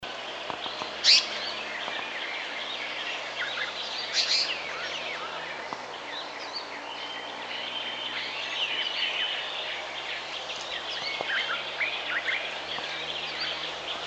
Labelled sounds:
African Paradise Flycatcher (Terpsiphone viridis)
- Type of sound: call
- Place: Lake Naivasha lakeside, Nakuru County, Kenya
- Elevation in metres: 1900
- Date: 1998-10-11 14:10